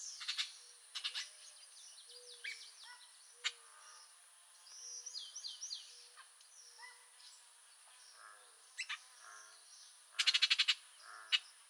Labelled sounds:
Bullock's Oriole (Icterus bullockii)
- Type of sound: subsong